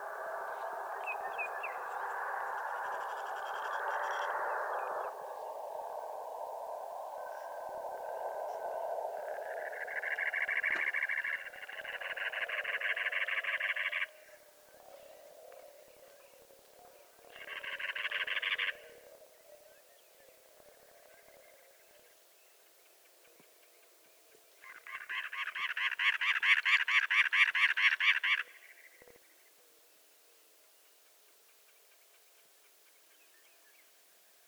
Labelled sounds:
Cactus Wren (Campylorhynchus brunneicapillus)